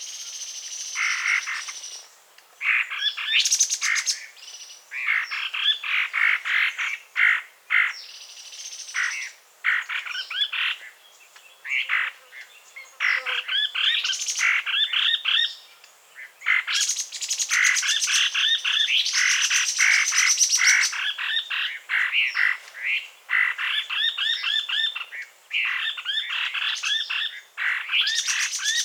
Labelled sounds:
Streak-throated Barwing (Actinodura waldeni)
- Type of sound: call